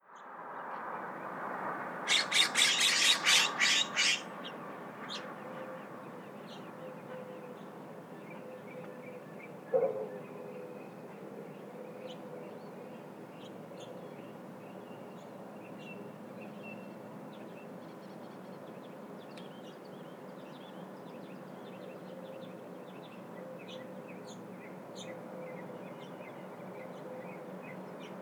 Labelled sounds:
California Scrub Jay (Aphelocoma californica)
- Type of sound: call
- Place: Templeton, San Luis Obispo County, California, United States
- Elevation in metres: 260
- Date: 2022-07-17 9:32
- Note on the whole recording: A pair of CASJ on roof top. Long pause: skip ahead after first series to 3:14.5 . Screech Series at 0:01.7 , 3:16.9 , 3:43.1 , 4:07.3 . Zreek at 3:37.6 , 3:48.2 , 4:15.3 . Microphone set up on roof through window ceiling vent, left to record remotely. (Sennheiser ME66 shotgun mic, Marantz PMD 661)